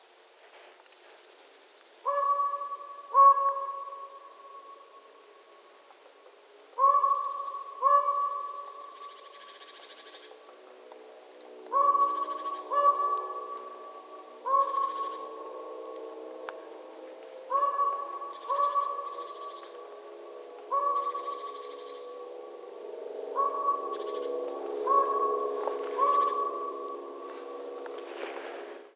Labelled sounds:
Northern Raven (Corvus corax)
- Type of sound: call, flight call
- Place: Gießen (near Hungen), Gießen, Hessen, Germany
- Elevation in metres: 190
- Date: 2019-11-30 14:30